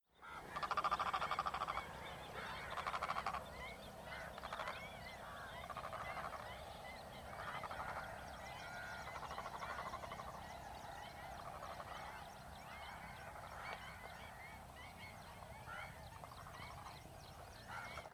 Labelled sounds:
Great Egret (Ardea alba)
- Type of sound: flight call
- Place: Ernakulam, Ernakulam, Kerala, India
- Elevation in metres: 0
- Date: 2015-08-30 08:30